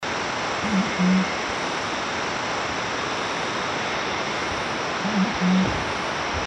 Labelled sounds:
White-bellied Imperial Pigeon (Ducula forsteni)
- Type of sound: song
- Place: Sulawesi, Lore Lindu, lower Anaso Trail, Indonesia
- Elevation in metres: 1800
- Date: 2014-08-14 05:17